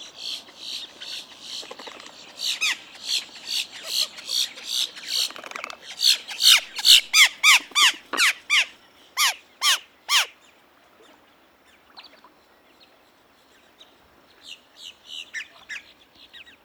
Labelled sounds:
Boat-tailed Grackle (Quiscalus major)